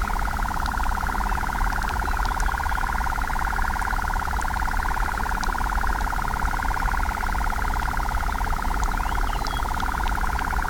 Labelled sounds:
European Nightjar (Caprimulgus europaeus)
- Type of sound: subsong